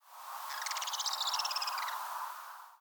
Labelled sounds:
Buff-winged Cinclodes (Cinclodes fuscus)
- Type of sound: call, drumming, trill
- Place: Tranque La Cadellada, Batuco, Región Metropolitana, Chile
- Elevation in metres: 500
- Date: 2019-06-23 11:30